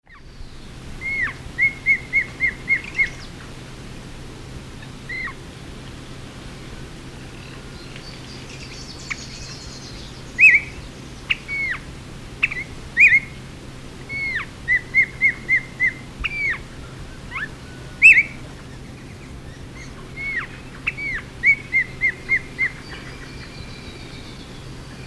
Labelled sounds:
Smoky Bush Tyrant (Myiotheretes fumigatus)
- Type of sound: call, song, semi-song
- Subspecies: fumigatus
- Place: Carchi: Cerro Mongus, Ecuador
- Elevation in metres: 3350
- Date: 1992-03-17